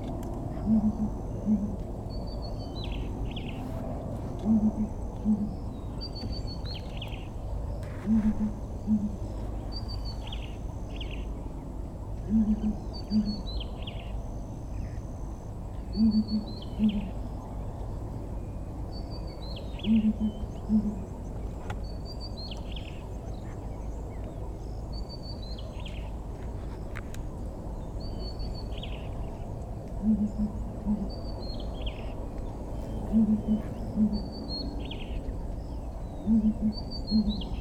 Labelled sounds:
Southern Ground Hornbill (Bucorvus leadbeateri)
- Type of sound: call